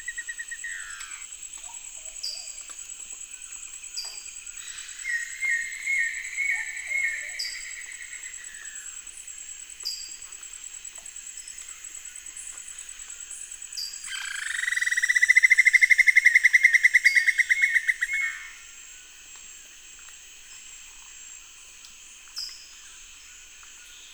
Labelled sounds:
Cinnamon-throated Woodcreeper (Dendrexetastes rufigula)
- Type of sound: song